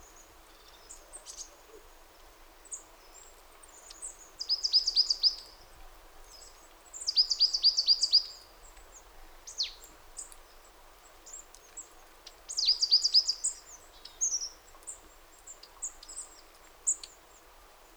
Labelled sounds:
Coal Tit (Periparus ater)
- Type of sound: song